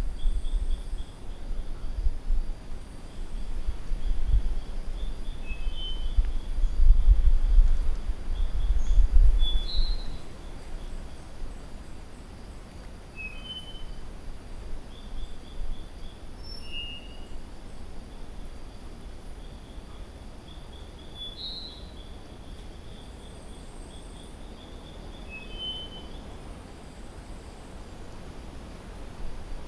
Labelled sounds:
Varied Solitaire (Myadestes coloratus)
- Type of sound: song